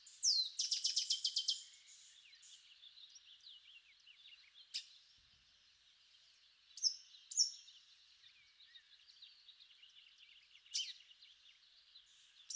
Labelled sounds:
White-throated Towhee (Melozone albicollis)
- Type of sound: dawn song